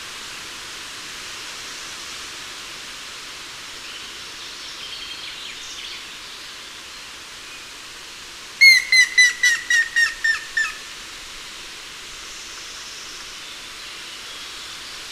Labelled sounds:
Grey-headed Woodpecker (Picus canus)
- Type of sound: song